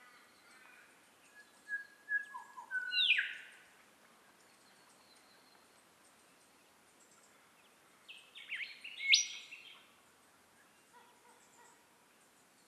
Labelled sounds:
Rufous Whistler (Pachycephala rufiventris)
- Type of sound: song